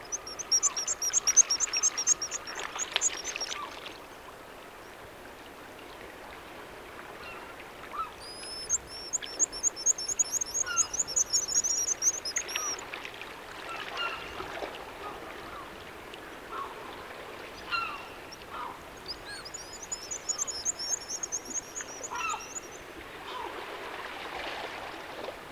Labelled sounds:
Black Guillemot (Cepphus grylle)
- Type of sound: call